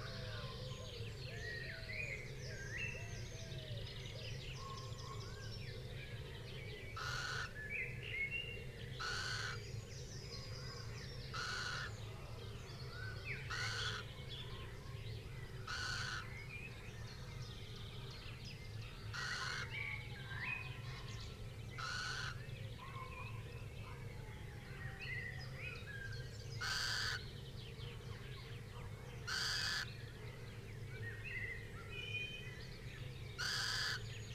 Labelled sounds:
Little Owl (Athene noctua)
- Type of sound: call